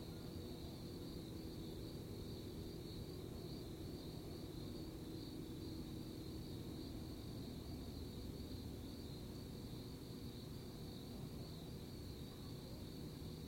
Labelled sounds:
Great Horned Owl (Bubo virginianus)
- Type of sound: begging call